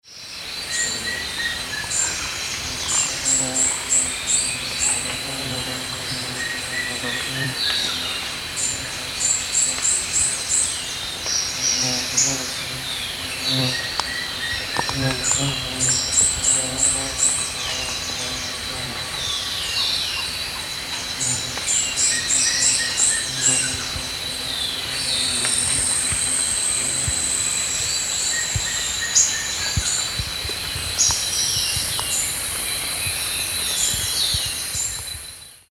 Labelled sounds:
Orange-eared Tanager (Chlorochrysa calliparaea)
- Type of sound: call, song
- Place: Napo: 3 km NW Guagua Sumaco, Ecuador
- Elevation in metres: 1260
- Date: 2002-02-18 06:27